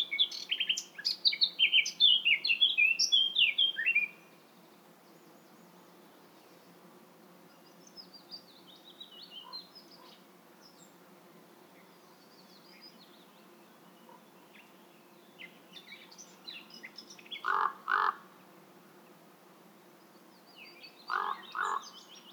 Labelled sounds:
Eurasian Blackcap (Sylvia atricapilla)
- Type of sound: song